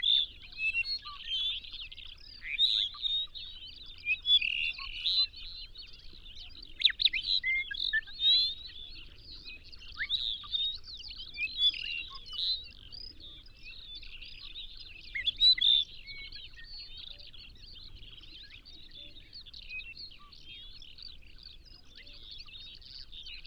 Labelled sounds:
Dupont's Lark (Chersophilus duponti)
- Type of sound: song